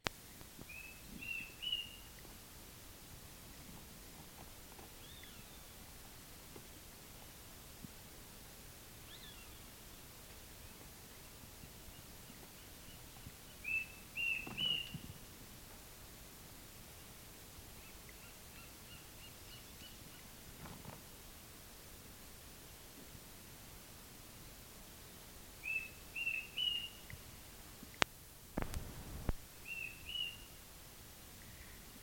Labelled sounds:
Cundinamarca Antpitta (Grallaria kaestneri)
- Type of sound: song
- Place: Cundinamarca, Guayabetal, Camino San Juanito Monterredondo, Colombia
- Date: 1991-01-13